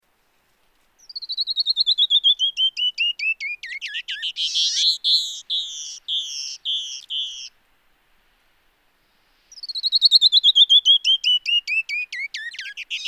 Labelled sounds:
Canyon Wren (Catherpes mexicanus)
- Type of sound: call, song
- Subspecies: conspersus
- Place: Tommy's Draw, Rio Blanco Co., Colorado, United States
- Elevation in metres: 2050
- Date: 2012-05-27 09:00
- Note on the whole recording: response to playback; song duet from both male (the more liquid song) and female (the buzzier one) birds, with a few call notes from the male thrown in. In this cut both birds were perched on the same rock within a foot of each other. During the observation, when one bird of the pair flew the other typically flew to follow it, though at times they would sing from either side of me. Playback of the male song would produce a strong response from the male bird, but little or none from the female, while playback of female song would produce a strong response from the female and a moderate response from the male